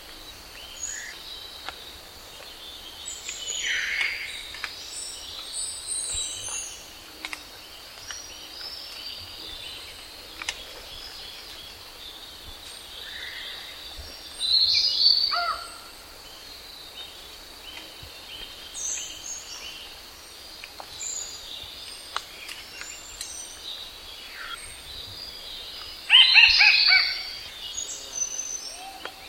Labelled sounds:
Spot-tailed Sparrowhawk (Accipiter trinotatus)